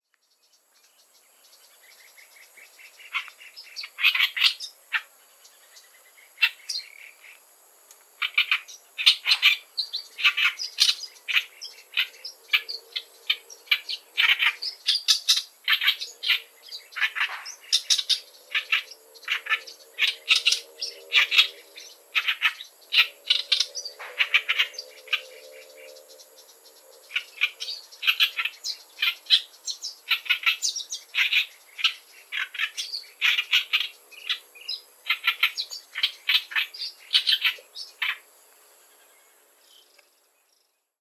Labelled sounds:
Oriental Reed Warbler (Acrocephalus orientalis)
- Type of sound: song
- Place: Ulu Dedap Paddyfields, Perak, Malaysia
- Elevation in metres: 10
- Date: 2023-04-23 10:00